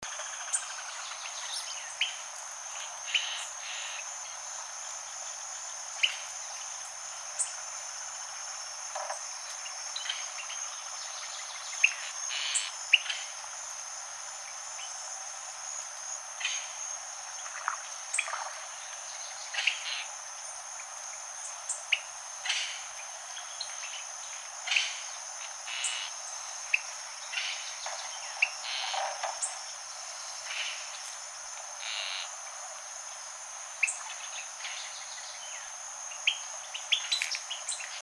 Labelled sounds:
Riverside Tyrant (Knipolegus orenocensis)
- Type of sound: call, song
- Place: Ilha Marchantaria, south of Manaus, Brazil
- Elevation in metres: 10
- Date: 2012-03-31 09:00